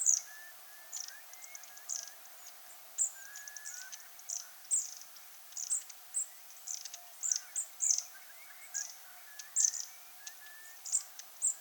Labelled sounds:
Long-tailed Tit (Aegithalos caudatus)
- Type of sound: call